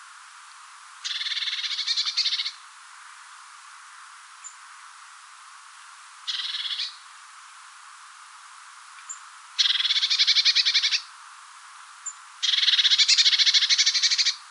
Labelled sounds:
Eurasian Blue Tit (Cyanistes caeruleus)
- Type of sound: angry alarm